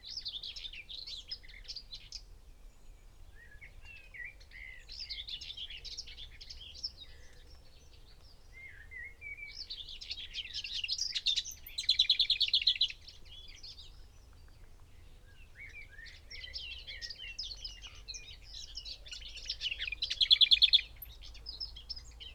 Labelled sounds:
Lesser Whitethroat (Curruca curruca)
- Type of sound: song